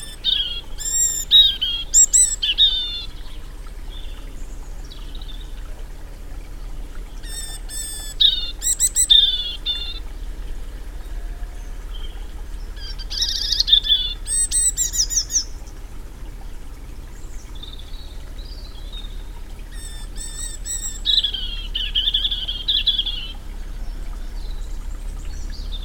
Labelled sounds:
European Robin (Erithacus rubecula)